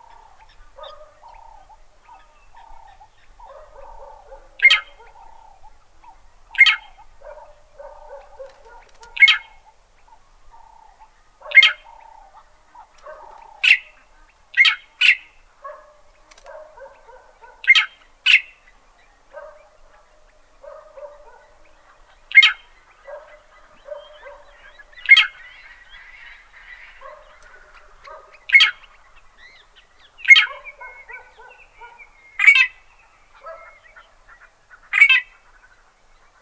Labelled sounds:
Fork-tailed Drongo (Dicrurus adsimilis)
- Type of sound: call